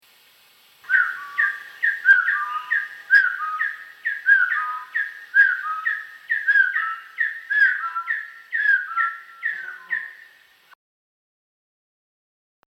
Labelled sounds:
Bar-backed Partridge (Arborophila brunneopectus)
- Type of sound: song
- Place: Tuyen Lam, Vietnam